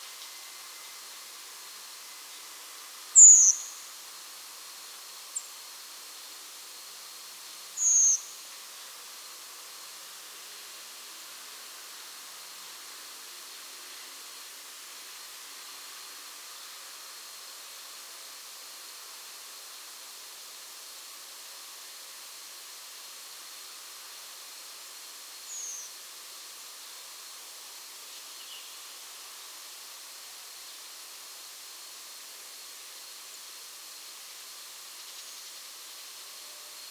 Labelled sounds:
Redwing (Turdus iliacus)
- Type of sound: nocturnal flight call
- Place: Premià de Mar, Spain
- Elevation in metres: 0
- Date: 2020-10-16 02:00